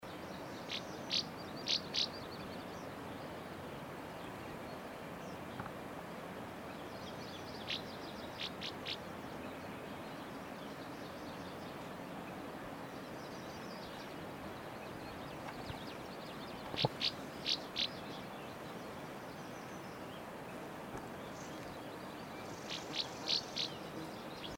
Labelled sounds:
Northern Rough-winged Swallow (Stelgidopteryx serripennis)
- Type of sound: call
- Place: Revelstoke, Columbia-Shuswap, British Columbia, Canada
- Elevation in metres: 440
- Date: 2017-06-08 09:00
- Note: Calls from birds perched in tops of dead shrubs